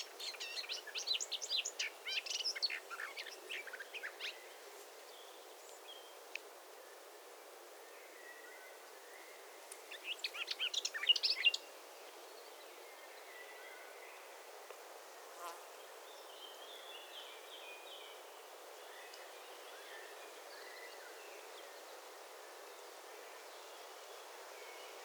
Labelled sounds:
Garden Warbler (Sylvia borin)
- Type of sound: song